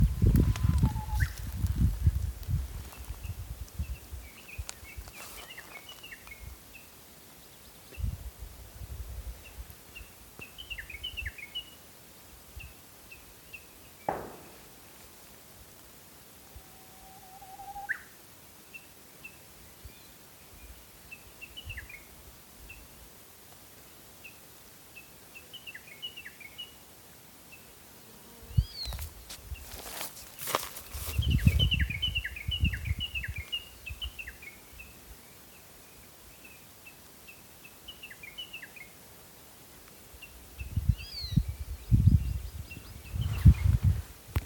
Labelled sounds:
Japanese Bush Warbler (Horornis diphone)
- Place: Waimea, Hawaii County, Hawaii, United States
- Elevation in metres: 2000
- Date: 2022-03-01 11:00
- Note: At the point of recording - on a really hot and sunny day in a dry forest - we did not know what bird it was. An hour later when we were back around the same area, we heard the same vocalization again and this time, we caught a glimpse (thinking it could be the same bird). Photos and more recordings can be found on my iNaturalist observation